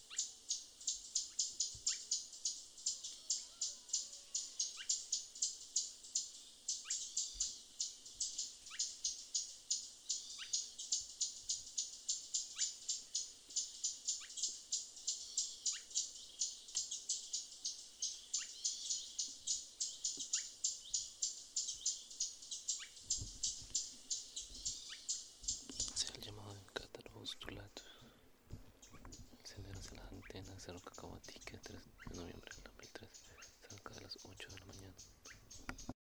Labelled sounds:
Ovenbird (Seiurus aurocapilla)
- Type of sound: call